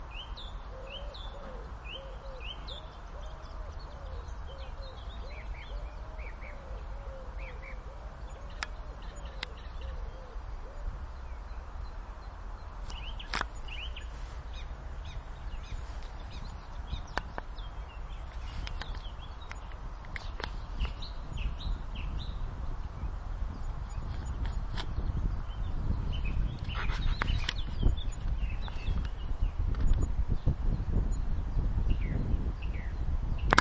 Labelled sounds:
Song Thrush (Turdus philomelos)
- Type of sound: song
- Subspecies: philomelos
- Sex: male
- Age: adult
- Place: Gmina Kęty (near Kęty), Powiat oświęcimski, Małopolskie, Poland
- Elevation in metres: 280
- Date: 2021-05-06 17:05